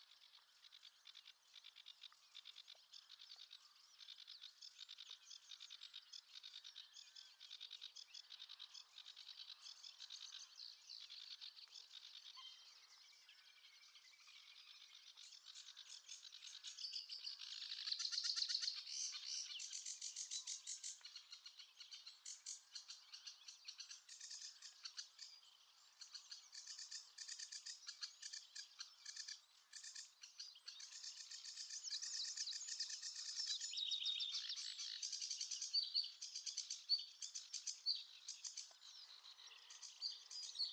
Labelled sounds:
Sedge Warbler (Acrocephalus schoenobaenus)
- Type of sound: song